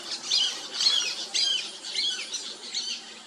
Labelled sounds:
Black-bellied Whistling Duck (Dendrocygna autumnalis)
- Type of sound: song
- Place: Puerto Boyacá, Boyacá, Colombia
- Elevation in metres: 130
- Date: 2020-03-14 10:30